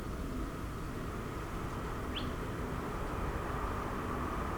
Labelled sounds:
Spotted Crake (Porzana porzana)
- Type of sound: nocturnal flight call
- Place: Neu Wulmstorf (Harburg, Niedersachsen), Germany
- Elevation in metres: 10
- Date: 2020-04-08 23:38